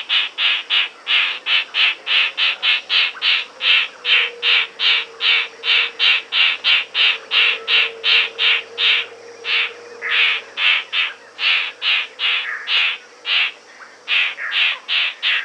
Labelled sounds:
Mato Grosso Antbird (Cercomacra melanaria)